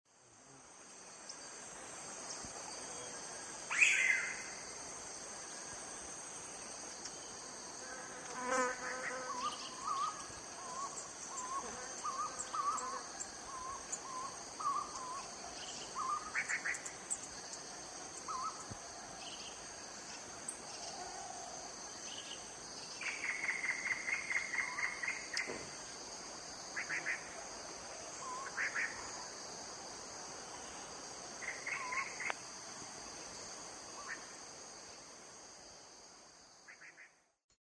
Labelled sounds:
Purple-throated Fruitcrow (Querula purpurata)
- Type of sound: song
- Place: Romerón, Nicaragua
- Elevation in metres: 0